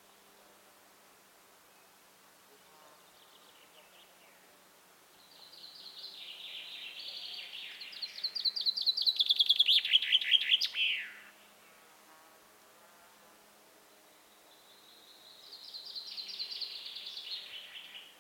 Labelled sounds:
Common Chaffinch (Fringilla coelebs)
- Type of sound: song